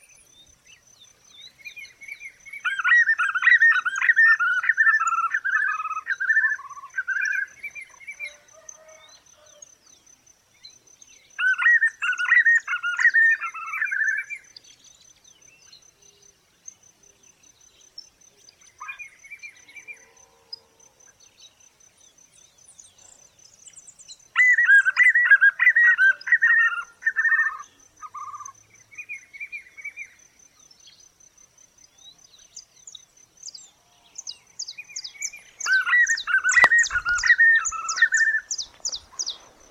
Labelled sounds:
White-eared Puffbird (Nystalus chacuru)
- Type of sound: duet
- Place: Laurentino, Santa Catarina, Brazil
- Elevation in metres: 650
- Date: 2019-12-15 08:00